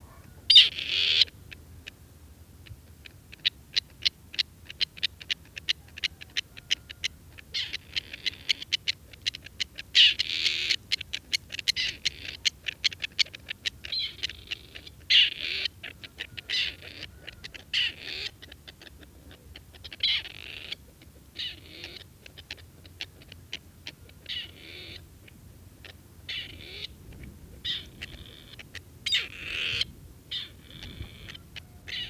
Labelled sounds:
Grey Partridge (Perdix perdix)
- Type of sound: call
- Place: near Cold Kirby, North Yorkshire, England, United Kingdom
- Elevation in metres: 240
- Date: 1982-02-20 06:30
- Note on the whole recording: calls from a covey of 4